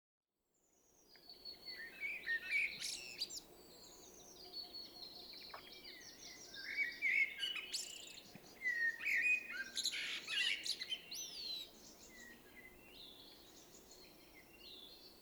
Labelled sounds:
Common Blackbird (Turdus merula)
- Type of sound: song
- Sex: male
- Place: Hosbjor, Ringsaker, County of Hedmark, Norway
- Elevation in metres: 150
- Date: 2014-06-08 21:30
- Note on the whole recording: A recording in tribute to Alicia. Same bird as XC129369,XC129259,XC129088